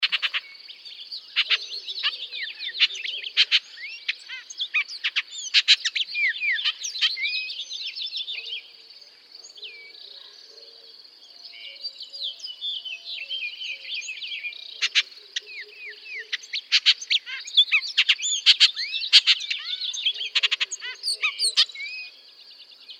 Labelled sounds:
Bullock's Oriole (Icterus bullockii)
- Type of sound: call, dawn song
- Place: Portal, Arizona, United States
- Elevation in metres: 1400
- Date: 2014-07-23 04:54
- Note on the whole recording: from out in the mesquites, undoubtedly the same adult male as often recorded